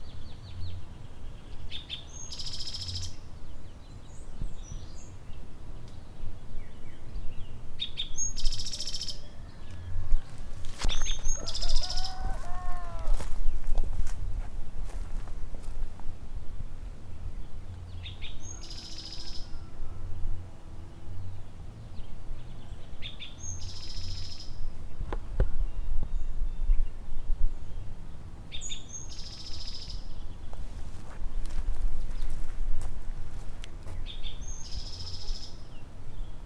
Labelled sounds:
Spotted Towhee (Pipilo maculatus)
- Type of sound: song